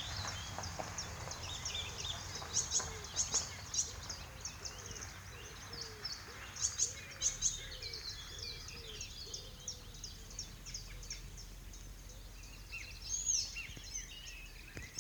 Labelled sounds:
Icterine Warbler (Hippolais icterina)
- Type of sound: song